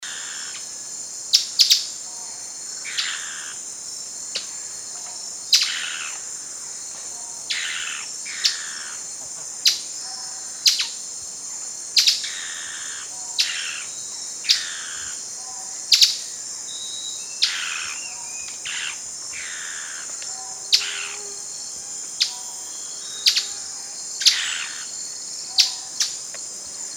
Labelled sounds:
Hairy-crested Antbird (Rhegmatorhina melanosticta)
- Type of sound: alarm call, call
- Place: Rio Teuini, Serginal Tupy, Pauini, Amazonas, Brazil
- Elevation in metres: 100
- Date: 2013-05-08 17:30
- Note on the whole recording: Em trilha de terra-firme, no Rio Teuini (afluente da margem esquerda do Rio Purus), sul do Amazonas. Durante expedição de avaliação para ampliação da Floresta Nacional do Purus